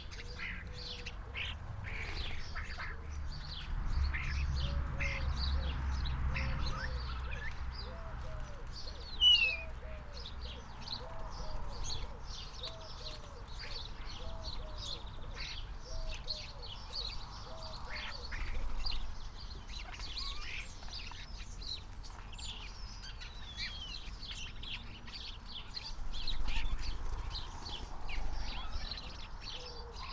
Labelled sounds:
Common Starling (Sturnus vulgaris)